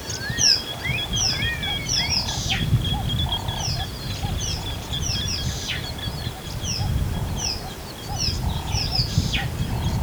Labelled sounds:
Nubian Woodpecker (Campethera nubica)
- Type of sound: song
- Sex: female, male
- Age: adult
- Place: Hells Gate National Park (near Sulmac Village), Naivasha, Nakuru County, Kenya
- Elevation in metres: 1900
- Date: 2023-06-13 06:30